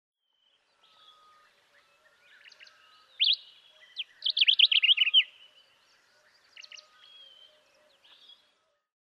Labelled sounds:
Sombre Greenbul (Andropadus importunus)
- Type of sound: song
- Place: Mkhuze Game Reserve, Kwazulu-Natal, South Africa
- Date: 2014-11-04 08:00